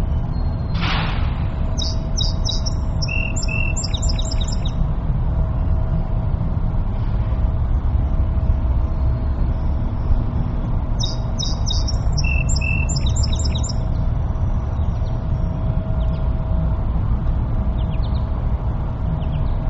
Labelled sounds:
Song Sparrow (Melospiza melodia)
- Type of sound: song